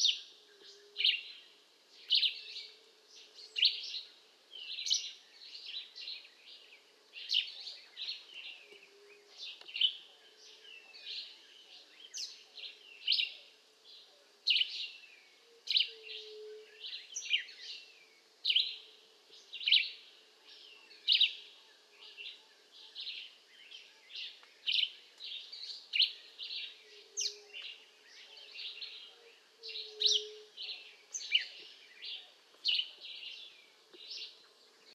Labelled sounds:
Yellow-green Vireo (Vireo flavoviridis)
- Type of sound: song